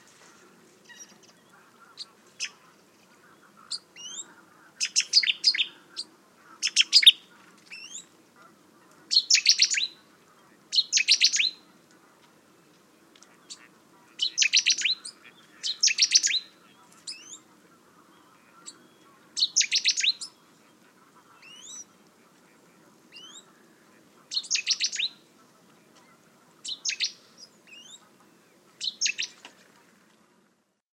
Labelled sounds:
Cetti's Warbler (Cettia cetti)
- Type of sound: song